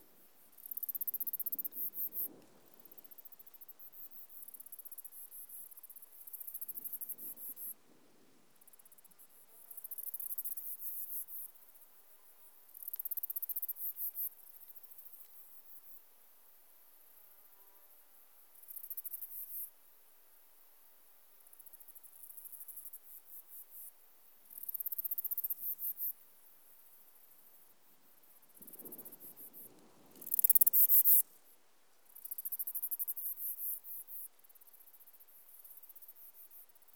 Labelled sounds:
Neocallicrania selligera
- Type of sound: calling song